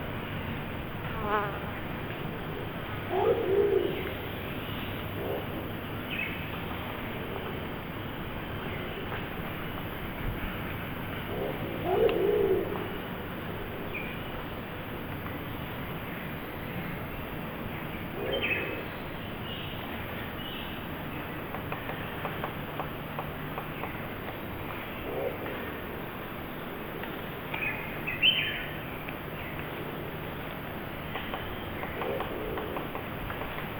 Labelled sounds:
Green Imperial Pigeon (Ducula aenea)
- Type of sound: song